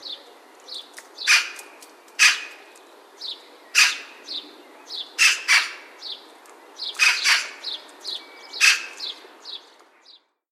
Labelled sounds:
Eurasian Magpie (Pica pica)
- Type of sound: call
- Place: Bern BE, Switzerland
- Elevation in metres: 550
- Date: 2014-06-28 14:00
- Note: mobbing a squirrel